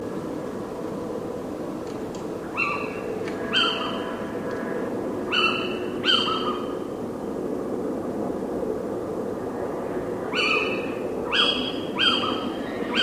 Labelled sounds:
Little Owl (Athene noctua)
- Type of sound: call
- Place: Driel, Overbetuwe, Gelderland, Netherlands
- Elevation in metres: 10
- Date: 2017-09-16 01:00